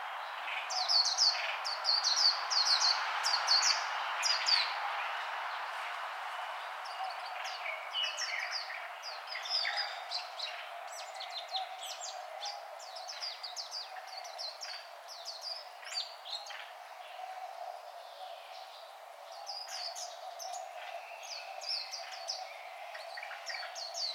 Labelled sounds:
Swinhoe's White-eye (Zosterops simplex)
- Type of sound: dawn song